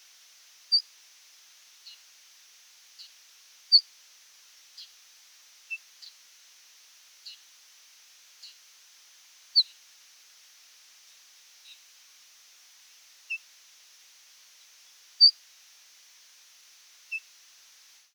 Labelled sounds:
Ortolan Bunting (Emberiza hortulana)
- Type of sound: call
- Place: Rougon, Alpes-de-Haute-Provence, Provence-Alpes-Côte d'Azur, France
- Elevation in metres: 1200
- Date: 2019-07-11 05:30
- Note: I think both calls (high and low frequency) are from the same bird